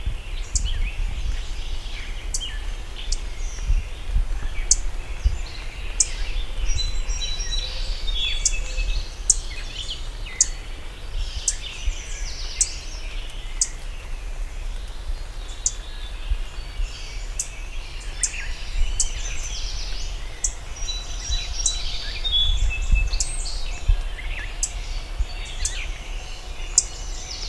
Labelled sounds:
Blue-winged Warbler (Vermivora cyanoptera)
- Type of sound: call
- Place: Michigan, Port Huron SGA, United States
- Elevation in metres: 250
- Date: 2008-06-15